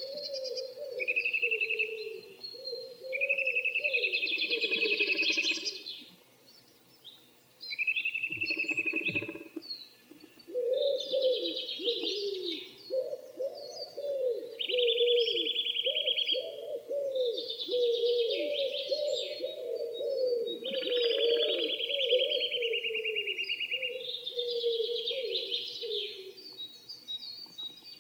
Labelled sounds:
Eurasian Three-toed Woodpecker (Picoides tridactylus)
- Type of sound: drumming